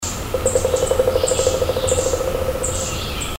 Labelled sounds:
Pileated Woodpecker (Dryocopus pileatus)
- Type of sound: drumming
- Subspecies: pileatus
- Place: Schoolhouse Gap Trail, Great Smoky Mountains National Park, Tennessee, United States
- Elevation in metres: 500
- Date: 2012-05-02
- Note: An unseen distant bird